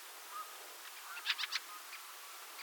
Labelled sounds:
Fieldfare (Turdus pilaris)
- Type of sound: flight call
- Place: Essen, Antwerpen, Vlaanderen, Belgium
- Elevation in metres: 30
- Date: 2018-10-21 00:00